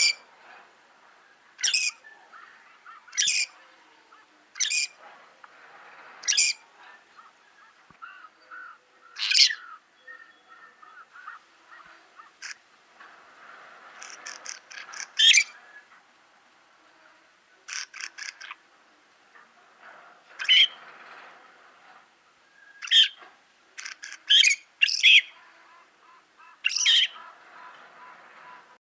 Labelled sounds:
Great Grey Shrike (Lanius excubitor)
- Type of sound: song